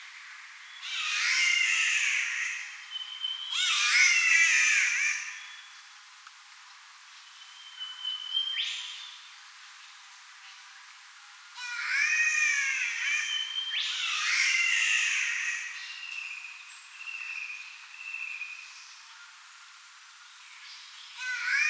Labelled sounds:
Green Catbird (Ailuroedus crassirostris)
- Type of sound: duet, song
- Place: Lamington National Park - Binna Burra Section (near Binna Burra), Scenic Rim Regional, Queensland, Australia
- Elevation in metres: 800
- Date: 2023-01-12 07:30
- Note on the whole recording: Recording modified: cut-off below ~800 Hz to avoid noise distortion from a grass cutter in the background. Otherwise unchanged recording